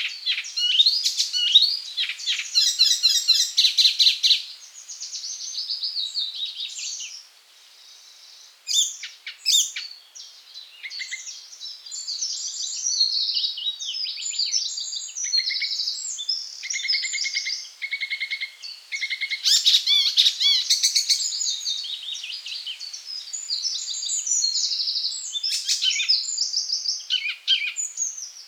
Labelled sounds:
Icterine Warbler (Hippolais icterina)